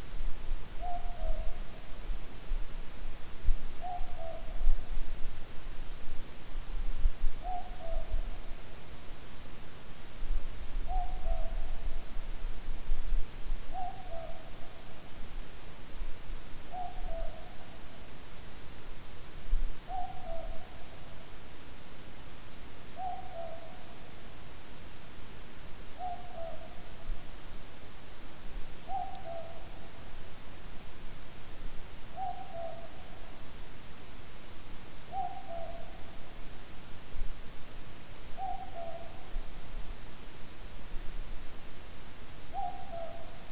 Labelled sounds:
Australian Boobook (Ninox boobook)
- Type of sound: song